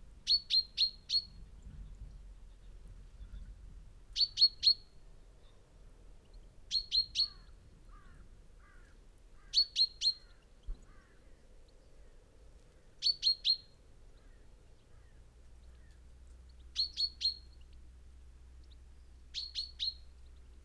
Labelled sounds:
Common Chaffinch (Fringilla coelebs)